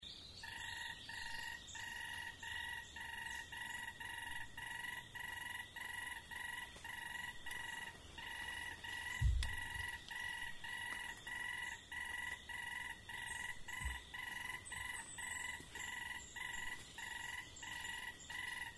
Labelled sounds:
Tatama Tapaculo (Scytalopus alvarezlopezi)
- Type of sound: song
- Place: DMI Agualinda, Apia, Risaralda, Colombia
- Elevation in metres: 2100
- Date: 2011-06-20 10:00